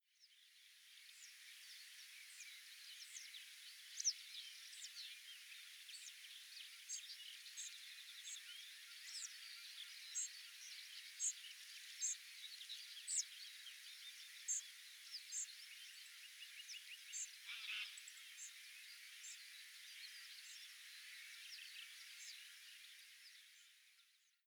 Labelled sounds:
Spotted Flycatcher (Muscicapa striata)
- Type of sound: flight call
- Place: Breskens, Telpost, Netherlands
- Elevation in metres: 10
- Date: 2021-05-09 07:47